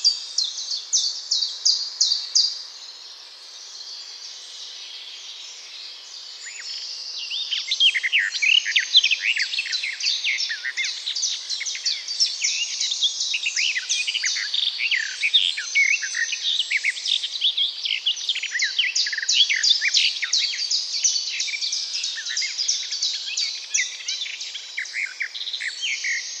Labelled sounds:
Garden Warbler (Sylvia borin)
- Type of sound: song